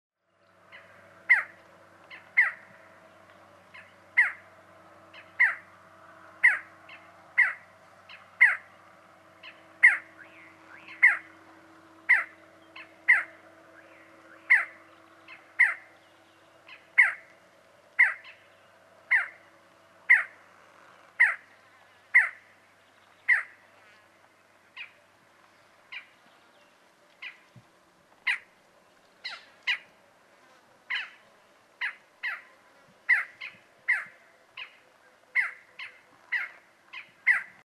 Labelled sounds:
Black-throated Barbet (Tricholaema melanocephala)
- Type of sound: call
- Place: South of Yabello, Ethiopia
- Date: 2015-12-15 16:30